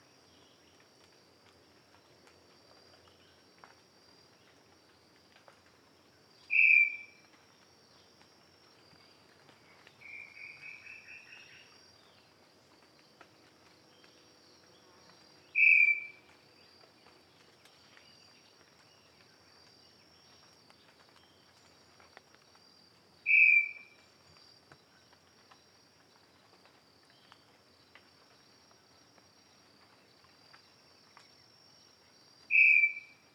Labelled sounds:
Brown Tinamou (Crypturellus obsoletus)
- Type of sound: call